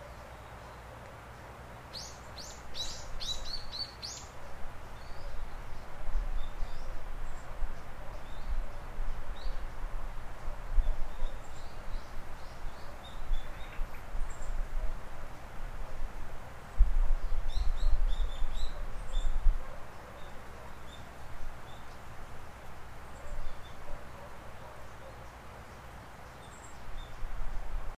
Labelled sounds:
Brown-eared Bulbul (Hypsipetes amaurotis)
- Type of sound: call